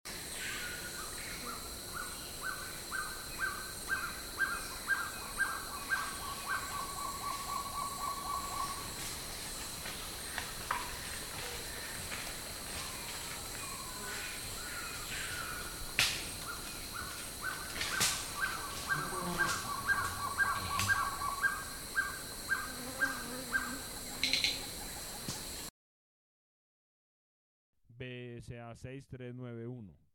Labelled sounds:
Guianan Trogon (Trogon violaceus)